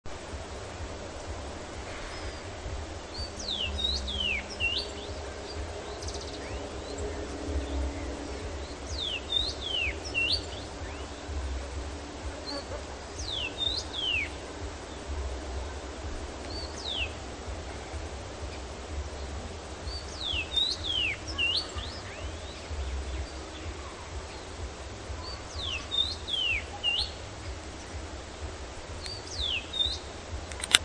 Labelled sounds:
Common Rosefinch (Carpodacus erythrinus)
- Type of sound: song
- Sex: male
- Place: Kaduyskiy rayon, Vologodskaya oblast', Russian Federation
- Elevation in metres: 100
- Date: 2006-06-03 09:30